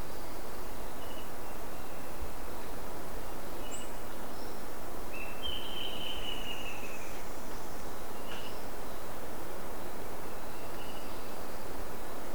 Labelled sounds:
Parker's Antbird (Cercomacroides parkeri)
- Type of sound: song